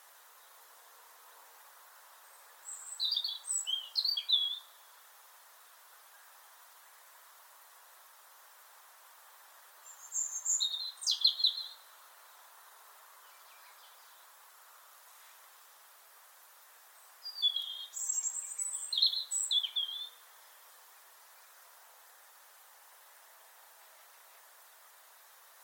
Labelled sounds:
European Robin (Erithacus rubecula)
- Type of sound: song